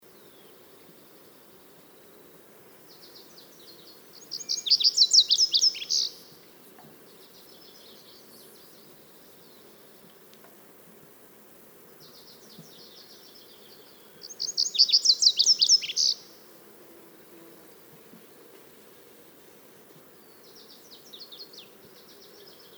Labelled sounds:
Lazuli Bunting (Passerina amoena)
- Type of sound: song
- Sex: male
- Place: Mix Canyon, Solano County, California, United States
- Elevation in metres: 600
- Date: 2023-05-19 08:36
- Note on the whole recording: Same individual as 802840